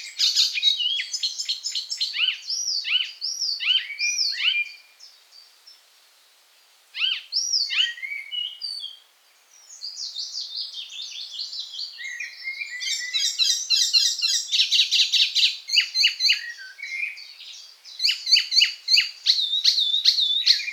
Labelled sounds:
Icterine Warbler (Hippolais icterina)